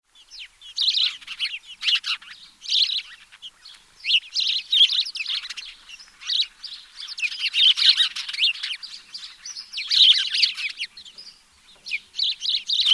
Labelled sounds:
House Sparrow (Passer domesticus)
- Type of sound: song
- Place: Biebrza Marshes, Wólka Piaseczna, Poland
- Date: 2010-02-21 12:00
- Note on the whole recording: About 20 birds at list 12 males singing by the holes in the White stork nest on electric pylon and about 30 in background